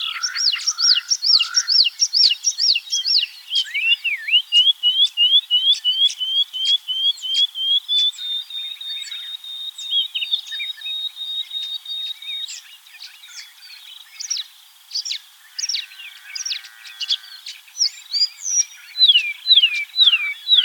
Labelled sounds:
Kalahari Scrub Robin (Cercotrichas paena)